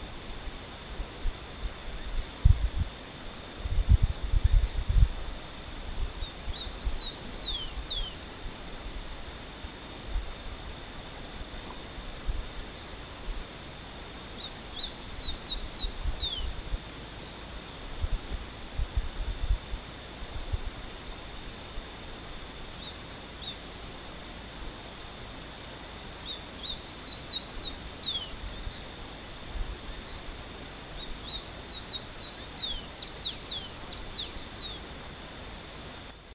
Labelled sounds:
Ruddy-breasted Seedeater (Sporophila minuta)
- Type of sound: song